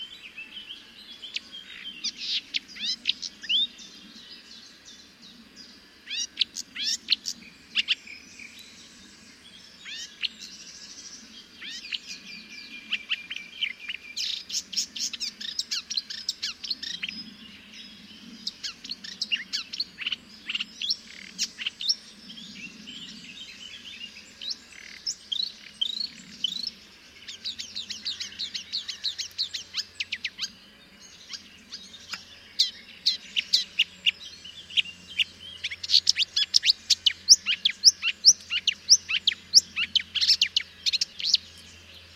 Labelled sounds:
Marsh Warbler (Acrocephalus palustris)
- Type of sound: song
- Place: Moirans, France
- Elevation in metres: 190
- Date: 2002-05-26